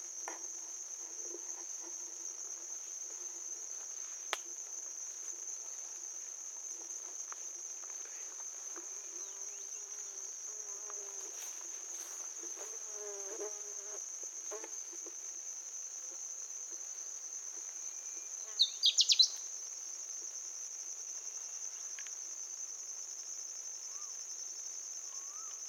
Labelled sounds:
Pale-footed Bush Warbler (Urosphena pallidipes)
- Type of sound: song